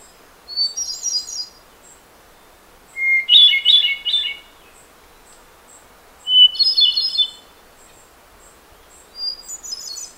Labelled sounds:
Hermit Thrush (Catharus guttatus)
- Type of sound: song